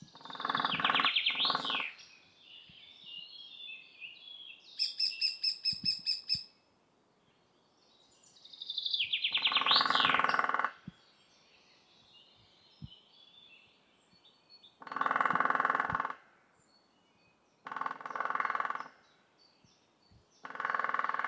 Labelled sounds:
Lesser Spotted Woodpecker (Dryobates minor)
- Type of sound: drumming, song
- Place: Region Hannover (near Wichtringhausen), Niedersachsen, Germany
- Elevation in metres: 60
- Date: 2020-04-26 09:49